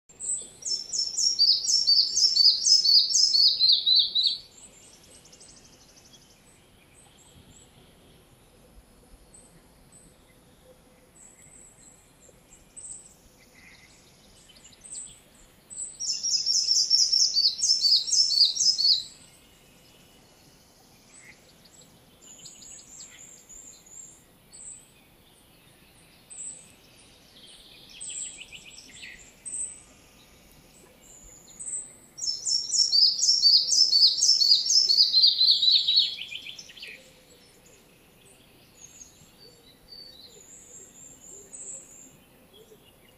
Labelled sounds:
Red-breasted Flycatcher (Ficedula parva)
- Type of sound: song
- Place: Oder-Spree (near Schlaubetal), Brandenburg, Germany
- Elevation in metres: 80
- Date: 2019-05-24 06:27